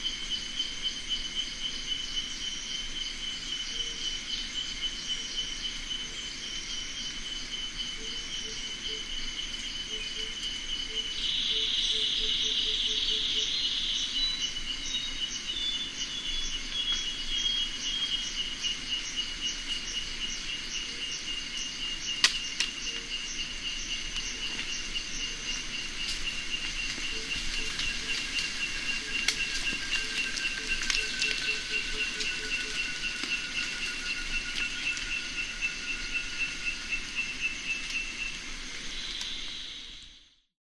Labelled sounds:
Olive-green Camaroptera (Camaroptera chloronota)
- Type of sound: song